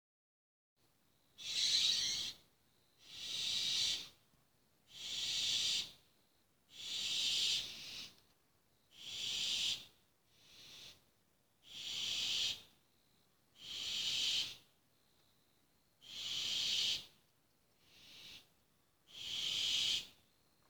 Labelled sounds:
Western Barn Owl (Tyto alba)
- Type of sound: begging call
- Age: juvenile
- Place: Mesa Chorio, Paphos, Cyprus
- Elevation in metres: 300
- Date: 2016-05-10 20:30
- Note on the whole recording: Up to three juvs. with adult attending occasionally. Juvs calling, distance 20m